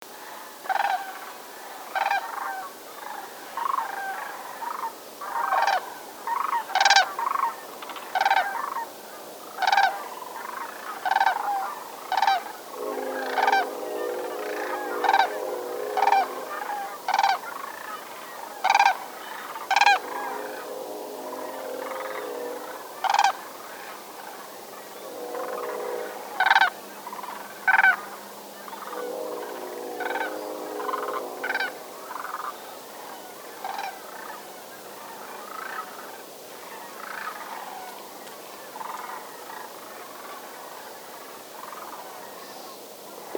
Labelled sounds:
Sandhill Crane (Antigone canadensis)
- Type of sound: call
- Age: adult
- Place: NW Oak Island Rd, Sauvie Island, Multnomah County, Oregon, United States
- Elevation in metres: 10
- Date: 2019-11-06 11:32